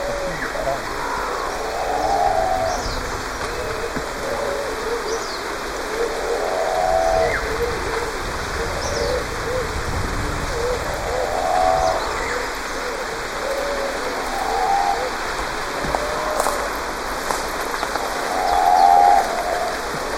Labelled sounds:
Flores Sea Cuckoo-Dove (Macropygia macassariensis)
- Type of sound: call
- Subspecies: longa
- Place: Tanahjampea island, Indonesia
- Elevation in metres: 90
- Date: 2014-10-07 10:30